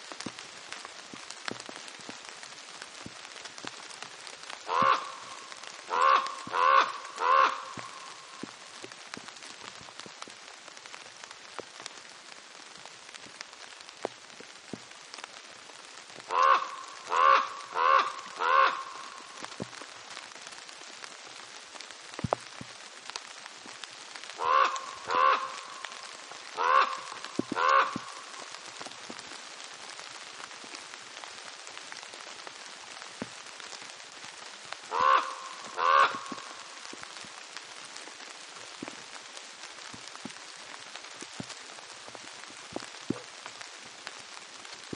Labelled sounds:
Northern Raven (Corvus corax)
- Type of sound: call